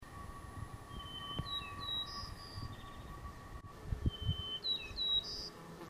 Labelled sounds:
White-crowned Sparrow (Zonotrichia leucophrys)
- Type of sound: song
- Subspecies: oriantha
- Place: Summit Lake, Waterton Lakes National Park, Alberta, Canada
- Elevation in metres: 2000
- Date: 2015-06-24 06:30
- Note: dark-lored bird